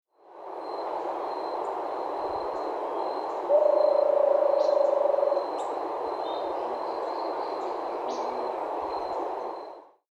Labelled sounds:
Red-headed Barbet (Eubucco bourcierii)
- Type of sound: song
- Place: La Romera near Medellin, Antioquia, Colombia
- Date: 2011-02-05 07:00